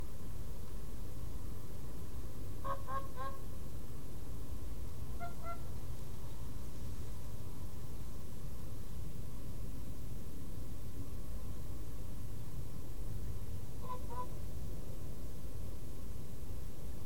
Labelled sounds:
Whooper Swan (Cygnus cygnus)
- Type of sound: flight call, nocturnal flight call
- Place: Great Britain (near Hunmanby), North Yorkshire, England, United Kingdom
- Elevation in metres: 60
- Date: 2021-11-07 22:32